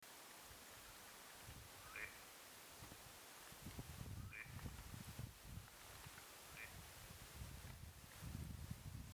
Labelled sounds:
Gadwall (Mareca strepera)
- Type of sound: call
- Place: Elgin, Cochise County, Arizona, United States
- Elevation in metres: 1600
- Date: 2017-11-13 15:00
- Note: Bird was fairly far away from me, possibly 20 meters. Lake is in pine oak woodlands. Male drake